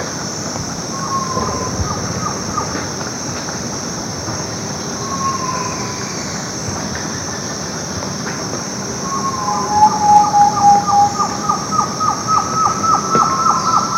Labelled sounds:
Thrush-like Antpitta (Myrmothera campanisona)
- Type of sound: song